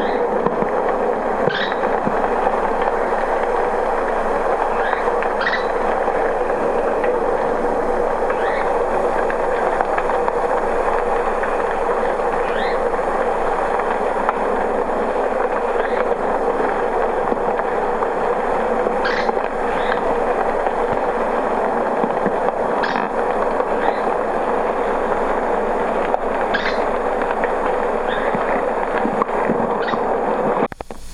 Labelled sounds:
Striped Treehunter (Thripadectes holostictus)
- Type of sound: call